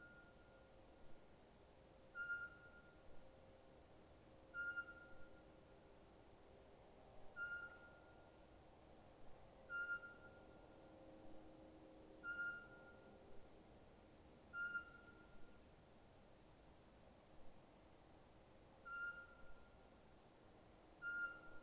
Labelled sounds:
Eurasian Pygmy Owl (Glaucidium passerinum)
- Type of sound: song